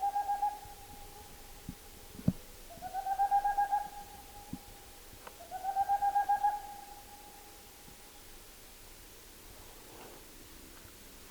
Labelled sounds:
Boreal Owl (Aegolius funereus)